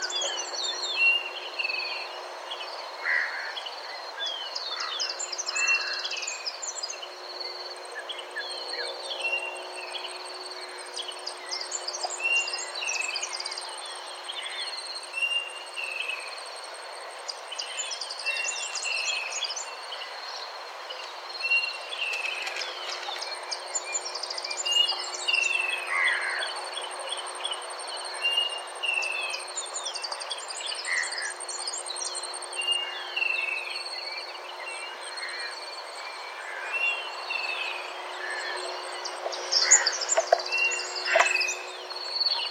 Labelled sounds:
Striped Kingfisher (Halcyon chelicuti)
- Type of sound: song
- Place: Kaole mamba Ranch, Bagamoyo, Pwani Region, Tanzania
- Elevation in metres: 20
- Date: 2018-12-15 06:00